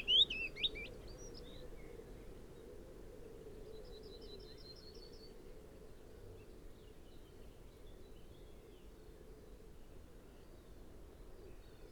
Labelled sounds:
Willow Warbler (Phylloscopus trochilus)
- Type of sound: song